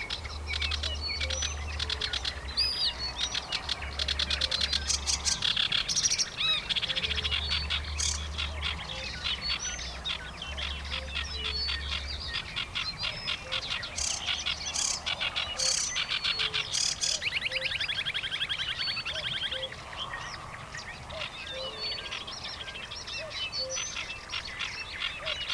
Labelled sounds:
Sedge Warbler (Acrocephalus schoenobaenus)
- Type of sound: song